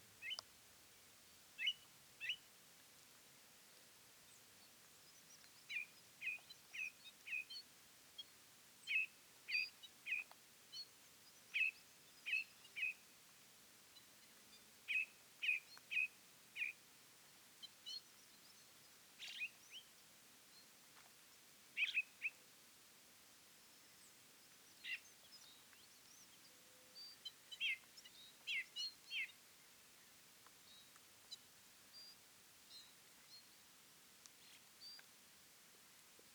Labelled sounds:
Ring Ouzel (Turdus torquatus)
- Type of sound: song